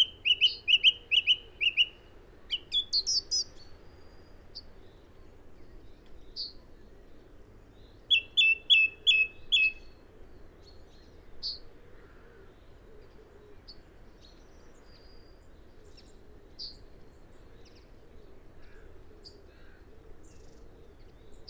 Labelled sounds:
Song Thrush (Turdus philomelos)
- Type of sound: song